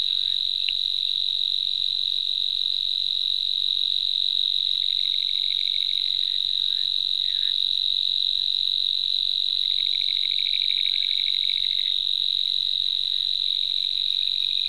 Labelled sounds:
Savi's Warbler (Locustella luscinioides)
- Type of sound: song